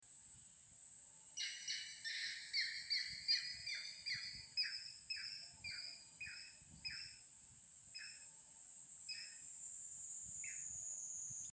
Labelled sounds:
Striated Heron (Butorides striata)
- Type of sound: alarm call
- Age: adult
- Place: Haiwan Forest Park, Fengxian, Shanghai, China
- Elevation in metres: 0
- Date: 2023-08-26 13:40